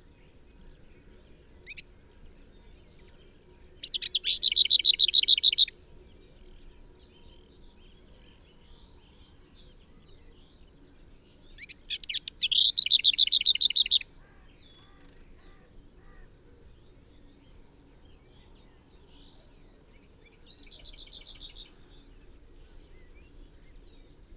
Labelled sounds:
Lesser Whitethroat (Curruca curruca)
- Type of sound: song